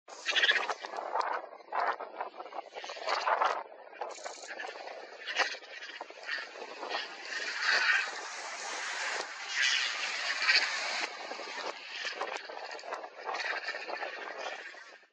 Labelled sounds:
Himalayan Vulture (Gyps himalayensis)
- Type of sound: call
- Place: Yushu Zangzuzizhizhou, Qinghai Sheng, China
- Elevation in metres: 3900
- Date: 2018-08-24 13:00